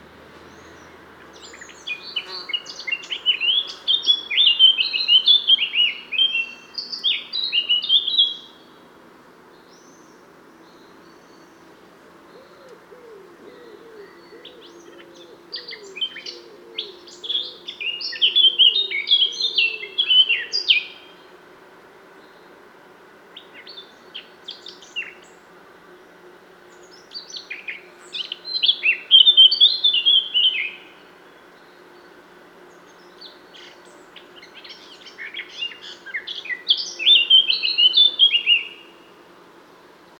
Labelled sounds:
Eurasian Blackcap (Sylvia atricapilla)